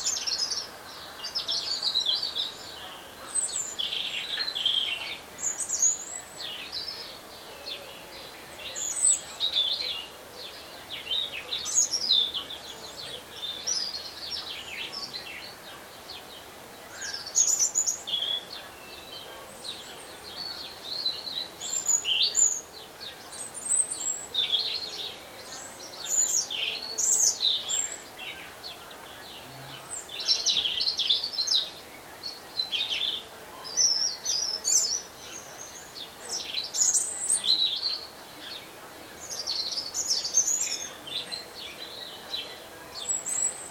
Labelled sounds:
European Robin (Erithacus rubecula)
- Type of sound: song